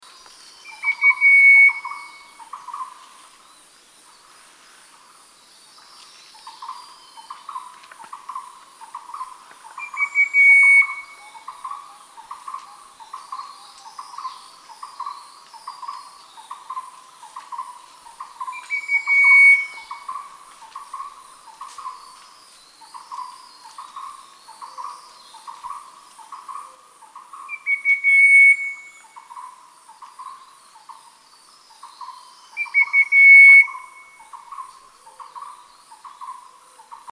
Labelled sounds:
Sumatran Wren-Babbler (Napothera albostriata)
- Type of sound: song
- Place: Mount Kerinci, West Sumatra, Sumatra, Indonesia
- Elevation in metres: 1850
- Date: 2016-07-03 07:29
- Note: Same bird as XC409580